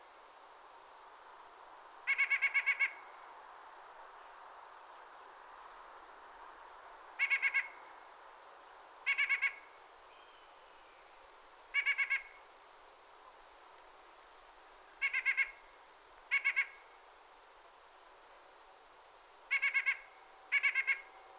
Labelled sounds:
White-breasted Nuthatch (Sitta carolinensis)
- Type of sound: call